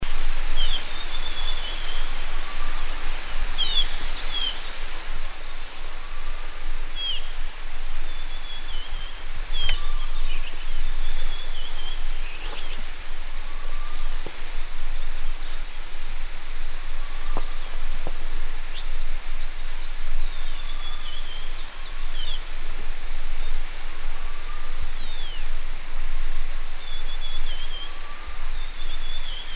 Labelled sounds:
Large-billed Leaf Warbler (Phylloscopus magnirostris)
- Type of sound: Song
- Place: Eaglenest Wildlife Sanctuary, Arunachal Pradesh, India
- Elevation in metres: 2600
- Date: 2011-04-22 11:00